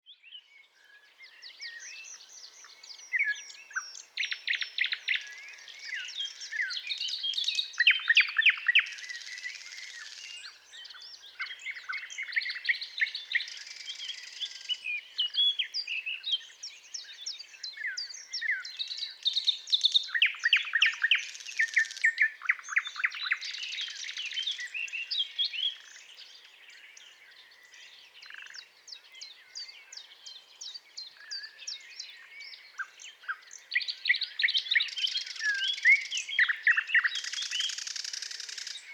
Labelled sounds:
Thrush Nightingale (Luscinia luscinia)
- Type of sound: song
- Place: Mörbylånga Municipality, Kalmar County, Sweden
- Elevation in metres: 40
- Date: 2022-05-22 17:15